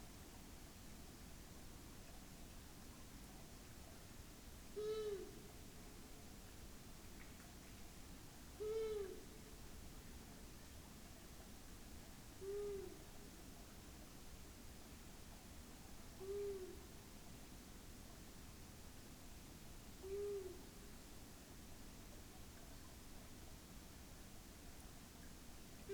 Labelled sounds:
Long-eared Owl (Asio otus)